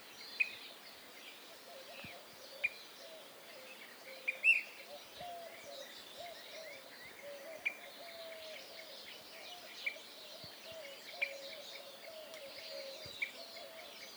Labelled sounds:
Ash-throated Flycatcher (Myiarchus cinerascens)
- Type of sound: call